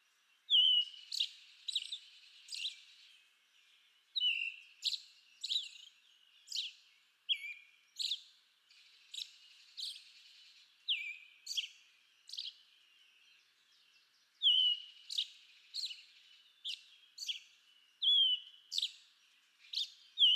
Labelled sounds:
American Robin (Turdus migratorius)
- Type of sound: song